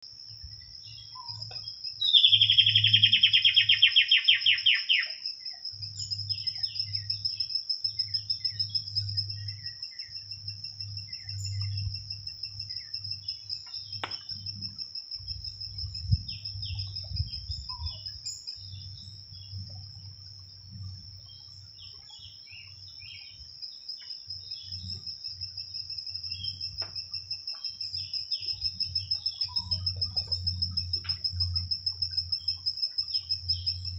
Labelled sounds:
White-bellied Antbird (Myrmeciza longipes)
- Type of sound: song
- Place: Finca La Cabaña, San Pedro, Colombia
- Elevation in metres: 1100
- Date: 2018-06-20 17:00